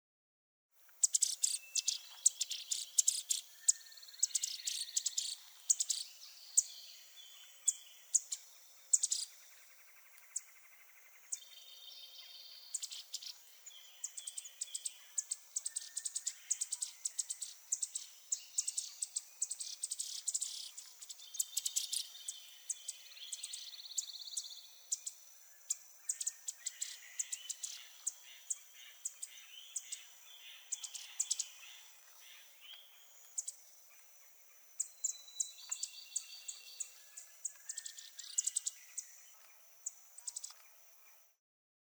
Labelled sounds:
Pine Warbler (Setophaga pinus)
- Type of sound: call
- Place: Three Lakes WMA, Kenansville, Osceola, Florida, United States
- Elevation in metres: 20
- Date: 2013-06-08 07:02
- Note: several birds present, only one seemed to be calling, I think this is a begging juvenile